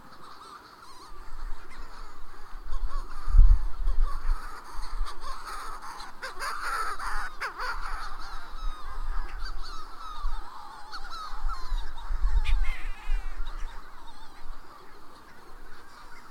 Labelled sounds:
Manx Shearwater (Puffinus puffinus)